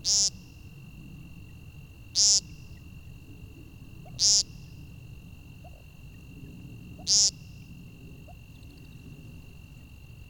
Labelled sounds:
American Woodcock (Scolopax minor)
- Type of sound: call